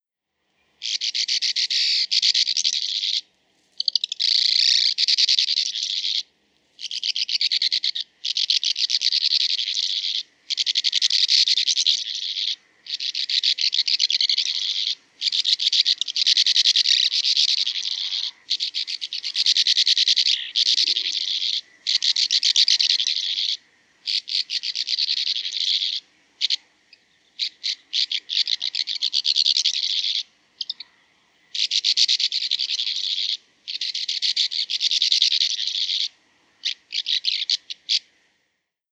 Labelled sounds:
Sand Martin (Riparia riparia)
- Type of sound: call
- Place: Umeå stad, Västerbottens län, Sweden
- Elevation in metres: 10
- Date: 2021-06-26 13:00